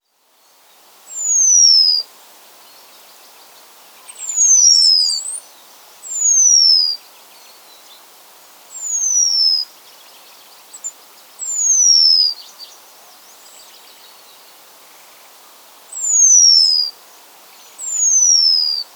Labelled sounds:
Chinese Penduline Tit (Remiz consobrinus)
- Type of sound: song
- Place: 大宁水库及其东部永定河废弃河道, Beijing, China
- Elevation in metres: 60
- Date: 2023-05-13 08:41
- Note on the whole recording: bird singing on its complete nest